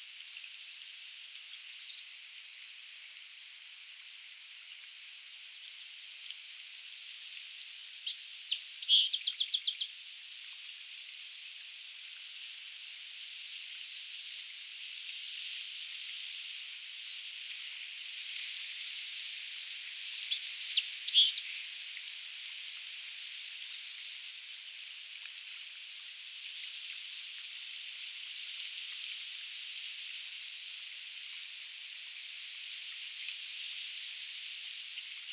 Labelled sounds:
Song Sparrow (Melospiza melodia)
- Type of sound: song